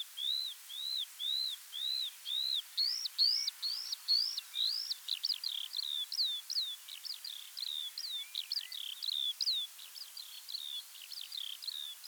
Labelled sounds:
Eurasian Skylark (Alauda arvensis)
- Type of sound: song